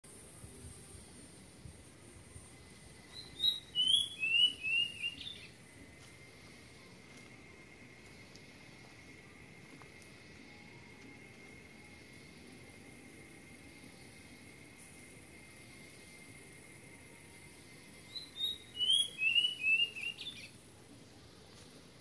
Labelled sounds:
Blue-black Grosbeak (Cyanoloxia cyanoides)
- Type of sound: song
- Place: Reserva del Merendón, Sendero de la Coca Cola. San Pedro Sula, Cortés, Honduras
- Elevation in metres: 360
- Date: 2015-08-16 10:00